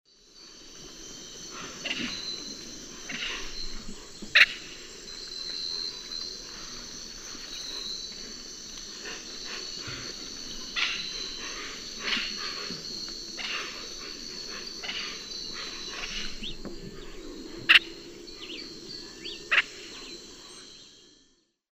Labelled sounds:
Ringed Kingfisher (Megaceryle torquata)
- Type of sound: flight call
- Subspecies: torquata
- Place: Orellana: Laguna Añangu ('Napo Wildlife Center'), s-bank Río Napo, Ecuador
- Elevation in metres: 225